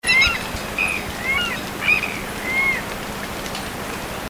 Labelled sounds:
River Tern (Sterna aurantia)
- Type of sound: flight call
- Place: Dhikala Forest Rest House, Jim Corbett National Park, Uttaranchal, India
- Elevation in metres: 600
- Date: 2011-03-04
- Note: Several seen flying over the mudflats from the lodge